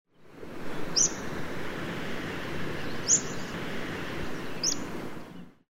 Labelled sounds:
Water Pipit (Anthus spinoletta)
- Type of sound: call, flight call
- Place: Vereiner Alm, Mittenwald, Garmisch-Partenkirchen, Upper Bavaria, Bavaria, Germany
- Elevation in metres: 1400
- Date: 2013-05-04 10:56